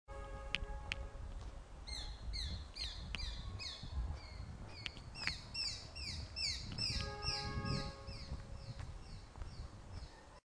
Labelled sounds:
Shikra (Accipiter badius)
- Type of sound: call, song
- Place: Freetown, Western Area Urban, Western Area, Sierra Leone
- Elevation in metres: 90
- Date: 2018-04-28 07:03
- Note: The ends of the recording were trimmed off